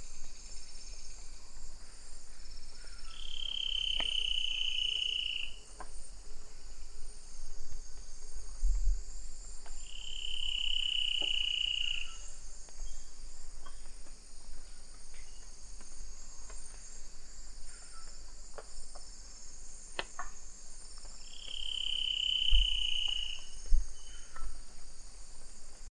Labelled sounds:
Chestnut-winged Foliage-gleaner (Dendroma erythroptera)
- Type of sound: song